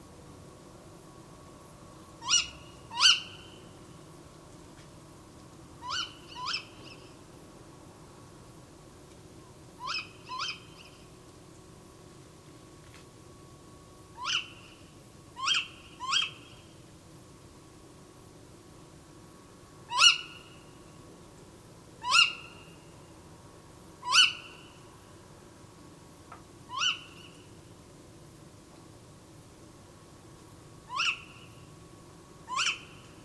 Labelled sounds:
Tawny Owl (Strix aluco)
- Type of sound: call
- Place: Coudray, Mayenne, Pays de la Loire, France
- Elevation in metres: 70
- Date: 2021-08-12 02:00